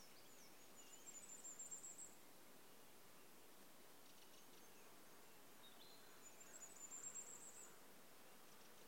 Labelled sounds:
Common Firecrest (Regulus ignicapilla)
- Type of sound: song
- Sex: male
- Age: adult
- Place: Espioubet (64-Arudy), France
- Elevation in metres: 1000
- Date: 2024-03-14 07:00
- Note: Song recorded in a beech fir forest